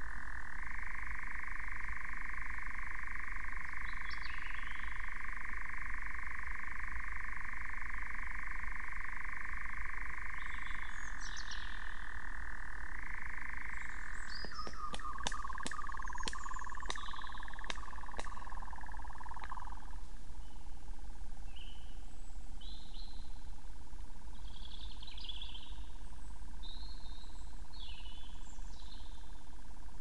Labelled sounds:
European Nightjar (Caprimulgus europaeus)